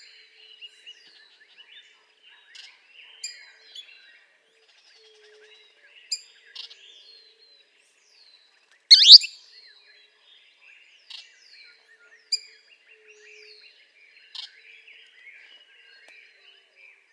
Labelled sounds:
Thick-billed Kingbird (Tyrannus crassirostris)
- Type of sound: call